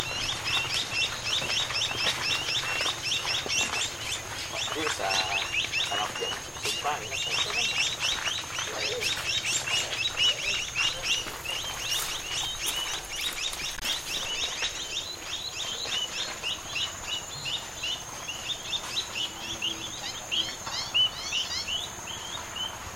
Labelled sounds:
Black-faced Munia (Lonchura molucca)
- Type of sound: call
- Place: Tanahjampea island, Indonesia
- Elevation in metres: 90
- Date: 2014-10-07 10:30